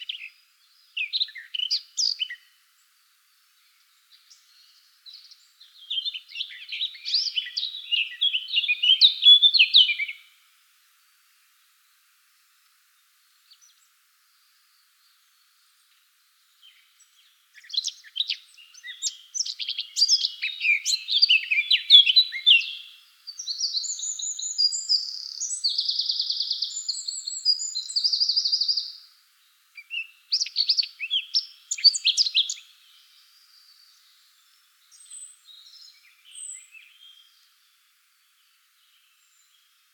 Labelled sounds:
Eurasian Blackcap (Sylvia atricapilla)
- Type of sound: song